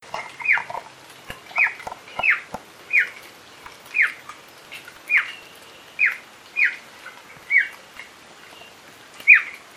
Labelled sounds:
Plain Antvireo (Dysithamnus mentalis)
- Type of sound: call
- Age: adult
- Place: Nerópolis, Goiás-Fundação Paulo de Tarso, Brazil
- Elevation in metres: 850
- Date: 2020-06-01 6:42